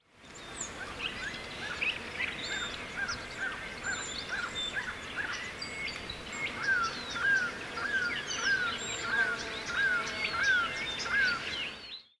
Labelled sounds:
Grey-crowned Babbler (Pomatostomus temporalis)
- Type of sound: song
- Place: Hillston, New South Wales, Australia
- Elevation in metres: 120
- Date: 2013-10-12 11:00